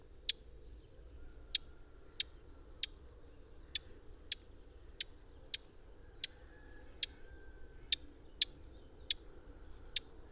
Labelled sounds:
Lesser Whitethroat (Curruca curruca)
- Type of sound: call
- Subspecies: curruca
- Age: adult
- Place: Ryedale District, (near Helperthorpe), North Yorkshire, England, United Kingdom
- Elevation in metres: 80
- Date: 2019-07-16 07:06
- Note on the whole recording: Lesser whitethroat call ... not filtered ... parabolic ... background noise ... mute swan fly through